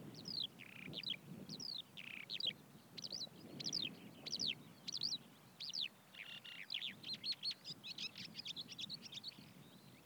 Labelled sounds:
Calandra Lark (Melanocorypha calandra)
- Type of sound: song